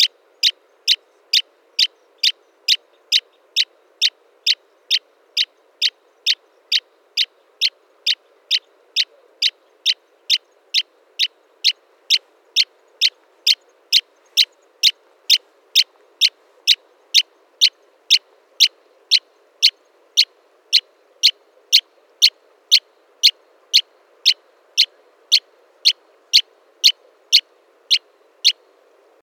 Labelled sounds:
Jalca Tapaculo (Scytalopus frankeae)
- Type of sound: song